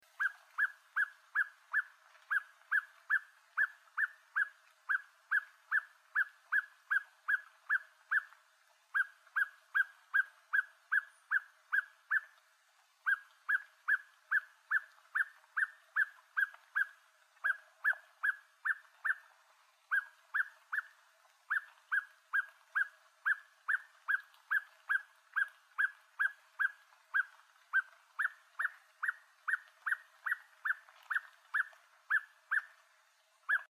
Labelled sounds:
Blackish Tapaculo (Scytalopus latrans)
- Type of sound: song
- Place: Florencia, Caquetá, Colombia
- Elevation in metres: 2200
- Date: 2017-09-17 15:00
- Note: Muy curioso con la presencia humana, usualmente observado en vegetación densa y musgosa siempre sobre el suelo y ocasionalmente percha en ramas bajas